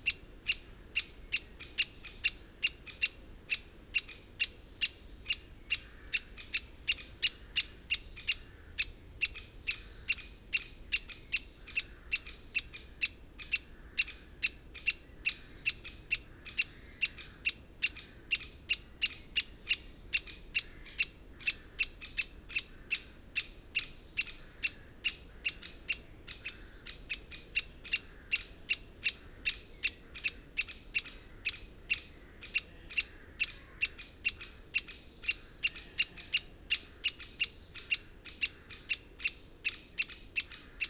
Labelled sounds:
Great Spotted Woodpecker (Dendrocopos major)